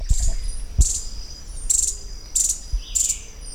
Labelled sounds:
Olive Spinetail (Cranioleuca obsoleta)
- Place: Isla Yacyreta, Dep Misiones, Paraguay
- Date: 2009-10-28 08:00